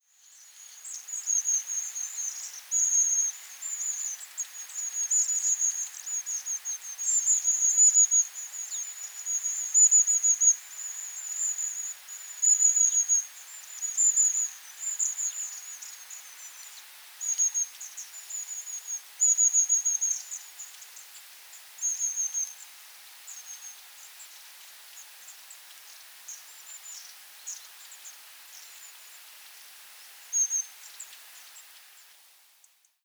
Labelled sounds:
Long-tailed Tit (Aegithalos caudatus)
- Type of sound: call, flight call
- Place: Türju, Saaremaa Parish, Saare maakond, Estonia
- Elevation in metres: 0
- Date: 2021-10-12 09:00
- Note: A migrant flock. HPF